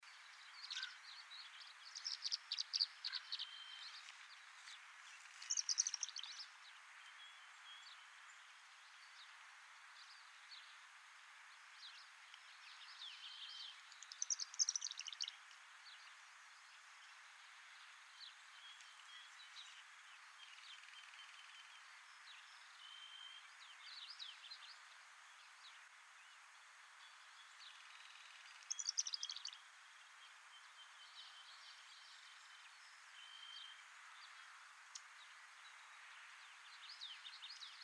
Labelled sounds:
Tree Swallow (Tachycineta bicolor)
- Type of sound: song
- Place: Old Mission Dam, San Diego River, San Diego County, United States
- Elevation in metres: 90
- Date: 1995-04-13